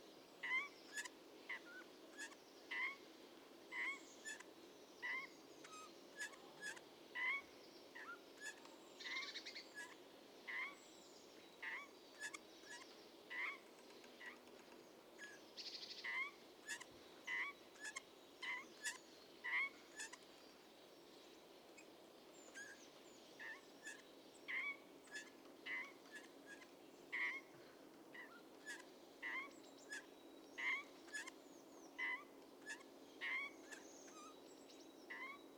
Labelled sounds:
Eurasian Bullfinch (Pyrrhula pyrrhula)